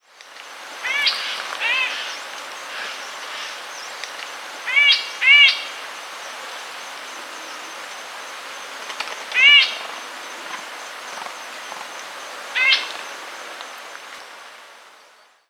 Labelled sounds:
Grey-eyed Bulbul (Iole propinqua)
- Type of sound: call
- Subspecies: propinqua
- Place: Huay Laeng Royal Project, Wiang Kaen District, Chiang Rai, Thailand
- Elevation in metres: 950
- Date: 2023-01-01 12:24